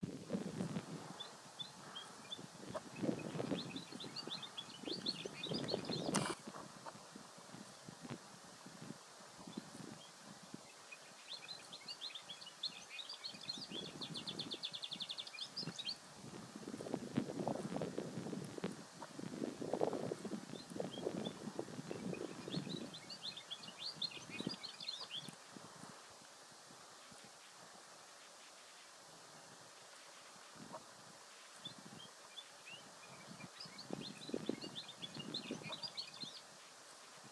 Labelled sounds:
Yemen Linnet (Linaria yemenensis)
- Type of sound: song
- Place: Abha, Aseer Province, Saudi Arabia
- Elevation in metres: 2600
- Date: 2020-01-04 07:00